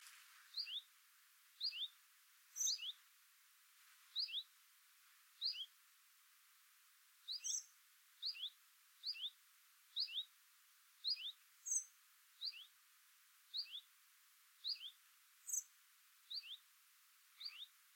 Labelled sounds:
Common Chiffchaff (Phylloscopus collybita)
- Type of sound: call
- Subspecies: collybita
- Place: Kringel, Heligoland, Schleswig-Holstein, Germany
- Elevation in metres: 10
- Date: 2013-05-27 19:30